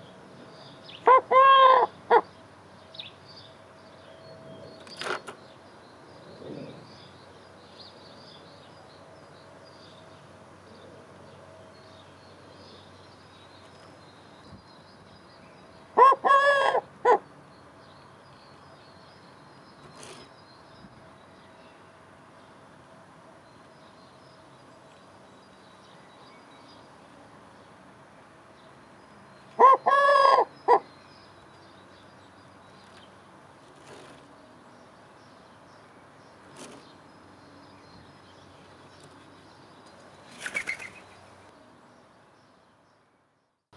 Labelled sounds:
Eurasian Collared Dove (Streptopelia decaocto)